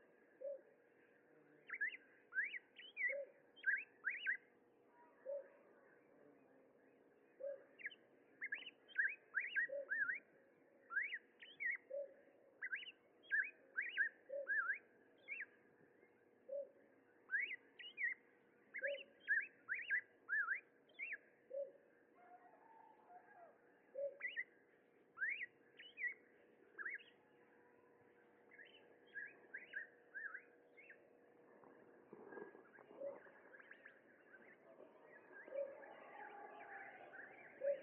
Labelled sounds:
Russet-crowned Motmot (Momotus mexicanus)
- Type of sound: call